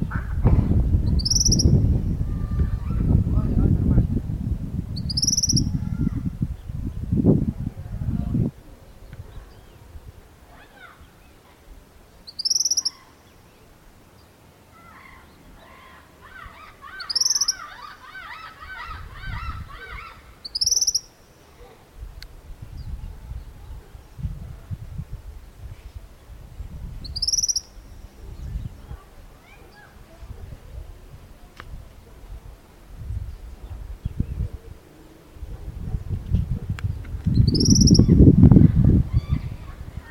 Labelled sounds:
Tropical Kingbird (Tyrannus melancholicus)
- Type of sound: song